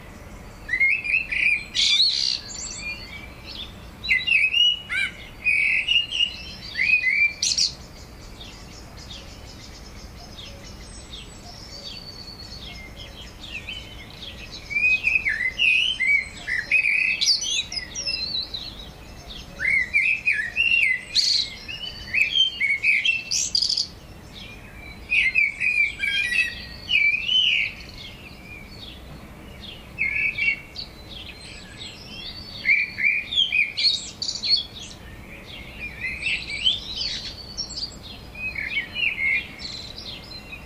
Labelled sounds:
Common Blackbird (Turdus merula)
- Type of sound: song
- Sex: male
- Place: Parentis-en-Born, Landes forest, Aquitaine, France
- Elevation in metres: 40
- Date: 2015-04-24 06:30
- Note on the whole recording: Male singing at top of small tree in our garden. A second male is singing too in the neighbour's garden (less audible on the recording). They often sing in unisson in the early morning and the late afternoon